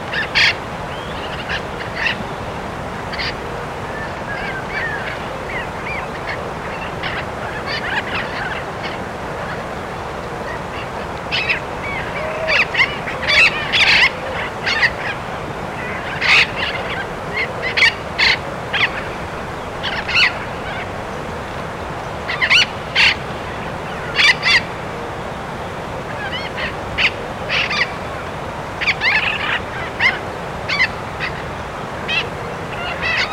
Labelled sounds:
Yellow-eared Parrot (Ognorhynchus icterotis)
- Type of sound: call